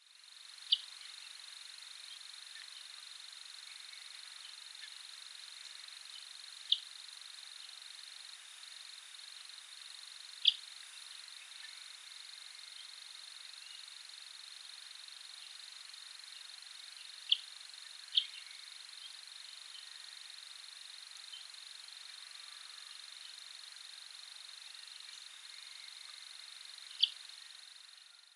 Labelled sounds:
Grey-crowned Warbler (Phylloscopus tephrocephalus)
- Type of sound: call
- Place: Naka - Phapoungkham, Vientiane Province, Laos
- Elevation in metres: 280
- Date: 2021-01-09 08:15